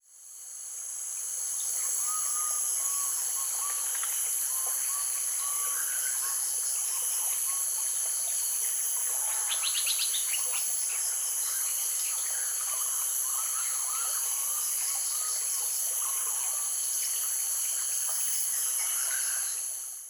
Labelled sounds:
Cinnamon-headed Green Pigeon (Treron fulvicollis)
- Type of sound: song
- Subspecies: fulvicollis
- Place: Pulau Ubin, Singapore
- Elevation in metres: 40
- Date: 2022-10-30 08:00